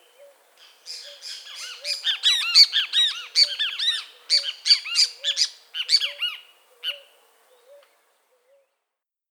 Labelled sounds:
Great Kiskadee (Pitangus sulphuratus)
- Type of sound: call
- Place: Mana Dulce, Cundinamarca, Colombia
- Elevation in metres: 380
- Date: 2020-04-08 17:00